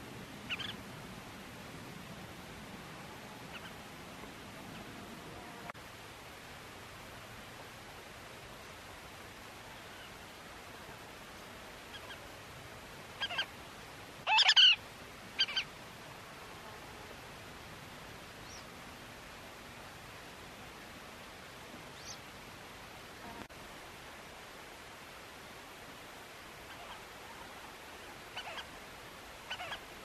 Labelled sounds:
Collared Pratincole (Glareola pratincola)